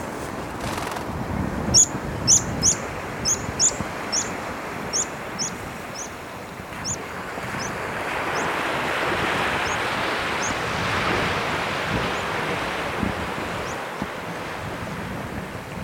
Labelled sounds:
Water Pipit (Anthus spinoletta)
- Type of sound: flight call
- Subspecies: spinoletta
- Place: Youghal, Cork, County Cork, Ireland
- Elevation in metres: 0
- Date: 2017-11-11 12:00